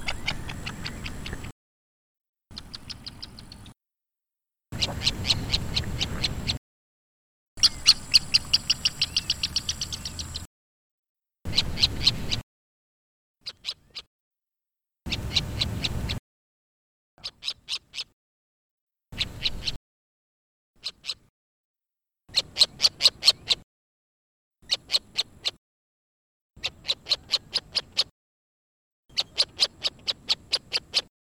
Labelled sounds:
Northern Jacana (Jacana spinosa)
- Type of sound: call